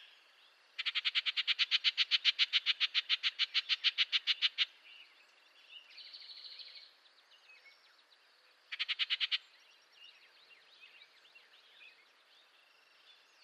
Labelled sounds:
Curve-billed Thrasher (Toxostoma curvirostre)